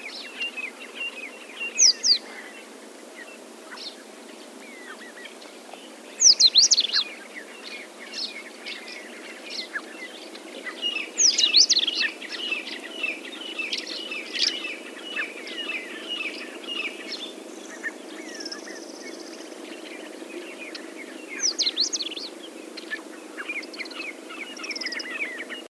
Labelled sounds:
Indian Robin (Copsychus fulicatus)
- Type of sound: song